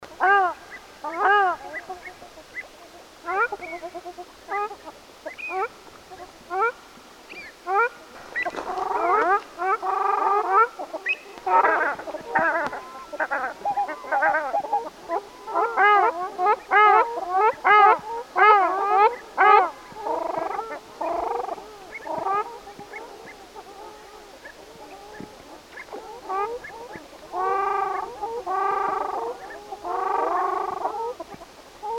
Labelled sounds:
Ruddy Shelduck (Tadorna ferruginea)
- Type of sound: call
- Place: Bayankhongor, Mongolia
- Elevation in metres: 1300
- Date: 2018-06-14 10:49